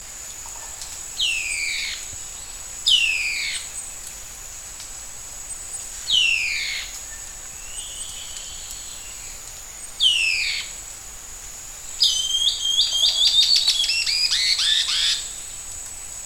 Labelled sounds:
Rufous-throated Antbird (Gymnopithys rufigula)
- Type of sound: call
- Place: Lower Rio Caura area, Bolivar, Venezuela
- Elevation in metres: 50
- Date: 1993-11-03
- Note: ID certainty 100%. (Archiv. tape 6 side A track 19 seq. B)